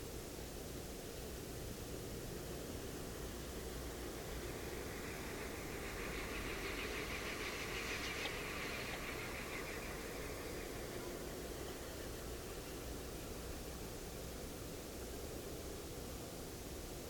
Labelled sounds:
Northern Shoveler (Spatula clypeata)
- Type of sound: nocturnal flight call
- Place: Armentières-en-Brie, Seine-et-Marne, Île-de-France, France
- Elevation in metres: 70
- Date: 2021-04-08 02:30